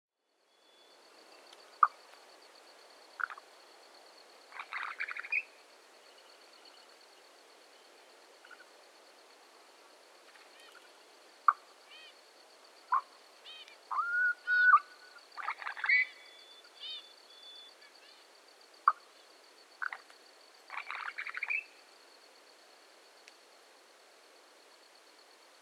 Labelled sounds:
Spiny-cheeked Honeyeater (Acanthagenys rufogularis)
- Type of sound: call, song
- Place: Stud Creek, Sturt National Park, New South Wales, Australia
- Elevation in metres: 120
- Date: 2020-08-28 17:00